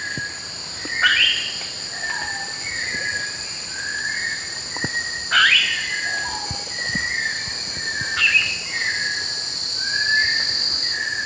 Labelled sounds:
Orange-cheeked Parrot (Pyrilia barrabandi)
- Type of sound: call